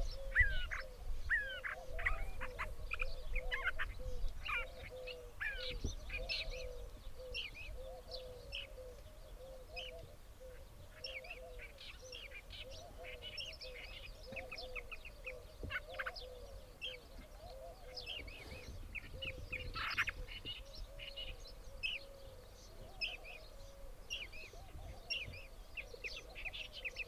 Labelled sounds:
Basra Reed Warbler (Acrocephalus griseldis)
- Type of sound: song